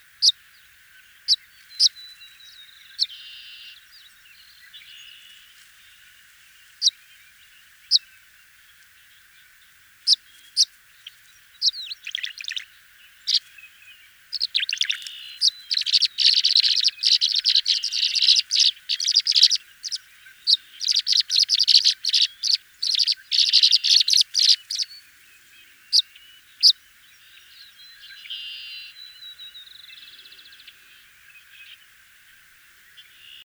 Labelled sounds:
Tree Swallow (Tachycineta bicolor)
- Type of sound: song